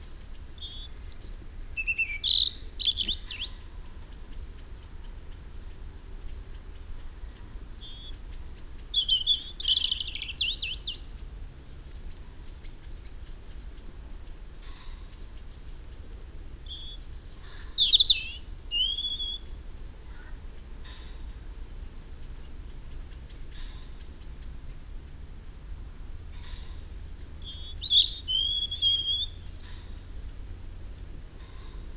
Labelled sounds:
European Robin (Erithacus rubecula)
- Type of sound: song
- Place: Ryedale District (near West Lutton), North Yorkshire, England, United Kingdom
- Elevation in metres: 110
- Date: 2011-10-25 17:51